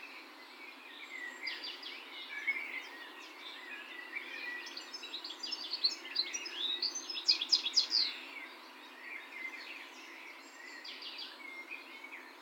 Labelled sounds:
European Goldfinch (Carduelis carduelis)